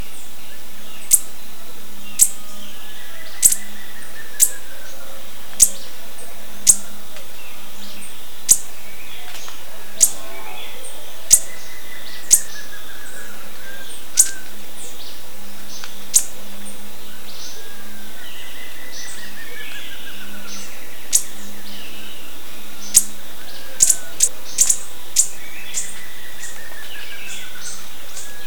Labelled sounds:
Greenish Puffleg (Haplophaedia aureliae)
- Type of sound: call
- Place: Parque Regional Barbas-Bremen, Filandia, Quindio. Sector Bremen-La Popa, Colombia
- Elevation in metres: 1900
- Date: 2008-02-06 06:00
- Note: OHM23A 0621